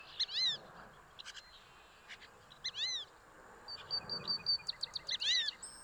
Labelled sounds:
Fulvous Whistling Duck (Dendrocygna bicolor)
- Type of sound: flight call
- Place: Texcoco Municipality, Estado de México, Mexico
- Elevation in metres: 2200
- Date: 2019-07-19 11:00
- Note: wildtronics mono amplified DR05 a single bird flying